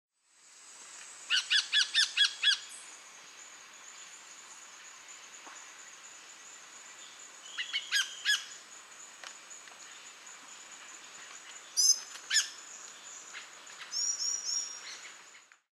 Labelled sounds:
Carmiol's Tanager (Chlorothraupis carmioli)
- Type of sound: call
- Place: Ibe Igar trail, Nusagandi, Panama
- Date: 2015-02-22 8:00